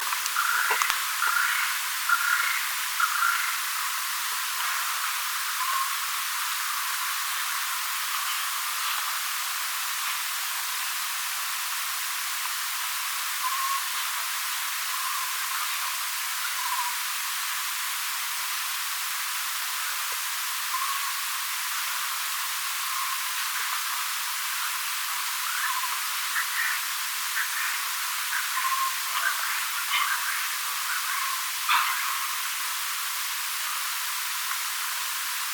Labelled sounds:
Double-spurred Spurfowl (Pternistis bicalcaratus)
- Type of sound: song
- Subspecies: bicalcaratus
- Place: Bouna, Savanes, Ivory Coast
- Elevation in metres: 200
- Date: 2018-01-25 06:00
- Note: calls around 20 mins before sunrise